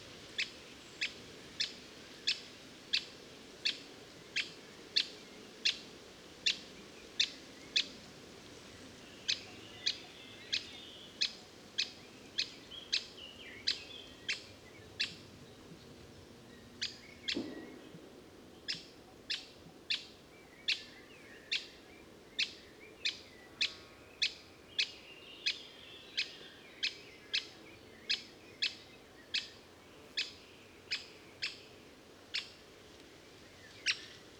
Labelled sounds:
Great Spotted Woodpecker (Dendrocopos major)
- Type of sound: call
- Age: juvenile
- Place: Fontainebleau, Seine-et-Marne, Île-de-France, France
- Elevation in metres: 130
- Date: 2019-06-15 20:00
- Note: Flying juvenile